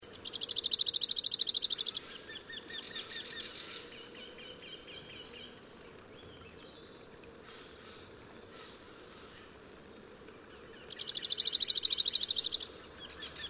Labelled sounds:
Cirl Bunting (Emberiza cirlus)
- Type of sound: song
- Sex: male
- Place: Torrent de Masquefa, Spain
- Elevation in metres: 180
- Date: 2015-04-11 09:51
- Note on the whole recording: Perched on a poplar